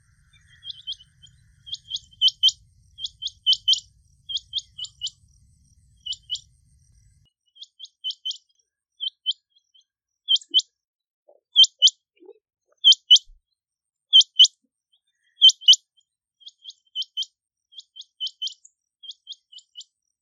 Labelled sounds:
Rain Quail (Coturnix coromandelica)
- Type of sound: call
- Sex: male
- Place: Tambon Nikhom Sang Ton Eng, Amphoe Mueang Lop Buri, Chang Wat Lopburi, Thailand
- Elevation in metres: 60
- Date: 2019-09-18 07:00